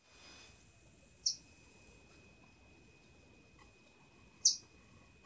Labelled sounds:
Mangrove Warbler (Setophaga petechia)
- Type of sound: call
- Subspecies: ruficapilla
- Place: La Trinité, La Trinité, France
- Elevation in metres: 50
- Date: 2017-07-23 15:00